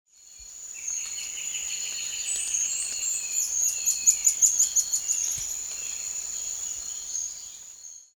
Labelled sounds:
Stripe-throated Hermit (Phaethornis striigularis)
- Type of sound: call
- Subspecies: subrufescens
- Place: Esmeraldas: Playa de Oro, foothill zone ca. 7 km E of village, Río Santiago, Ecuador
- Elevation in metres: 60